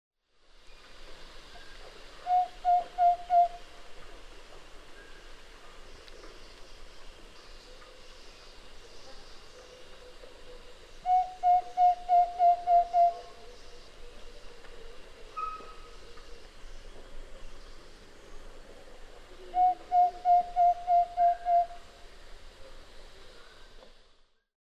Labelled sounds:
Yellow-spotted Barbet (Buccanodon duchaillui)
- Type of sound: song
- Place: Kakum National Park, Ghana
- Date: 2022-03-22 10:00